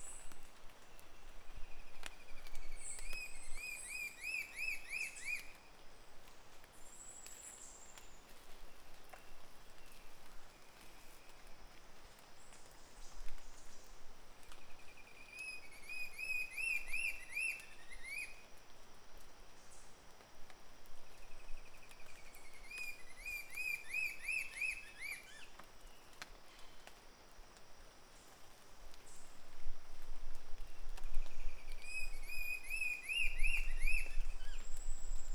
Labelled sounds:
Brown-billed Scythebill (Campylorhamphus pusillus)
- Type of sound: song